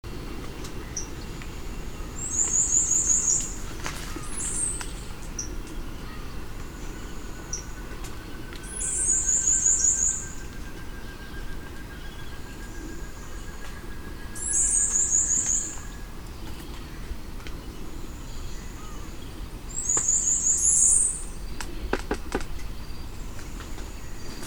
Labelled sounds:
Temminck's Seedeater (Sporophila falcirostris)
- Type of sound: song
- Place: Boa Nova, BA - wet forest, Brazil
- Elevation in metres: 700
- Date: 2002-07-24 07:49
- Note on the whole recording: in canopy of humid forest